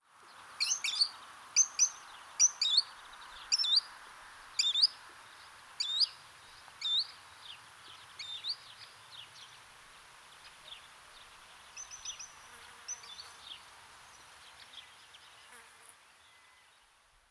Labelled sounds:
Green Sandpiper (Tringa ochropus)
- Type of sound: call
- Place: Asserans, Farges, Ain, France
- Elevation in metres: 460
- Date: 2018-07-22 08:30